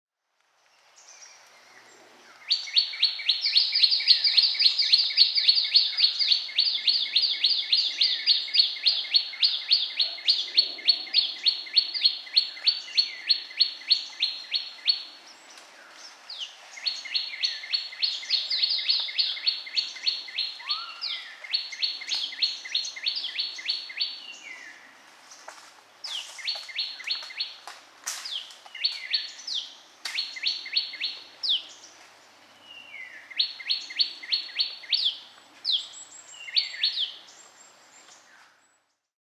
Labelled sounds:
Common Tailorbird (Orthotomus sutorius)
- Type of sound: song
- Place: Bardiya National Park, Bardiya, Lumbini Province, Nepal
- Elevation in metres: 170
- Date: 2023-02-26 09:00